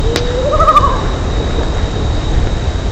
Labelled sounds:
Mottled Wood Owl (Strix ocellata)
- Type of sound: call
- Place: Indian Institute of Science Bangalore (near Bengaluru), Bangalore Urban, Karnataka, India
- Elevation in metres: 950
- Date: 2014-10-21 18:30
- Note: Heard near Jubilee Gardens, IISc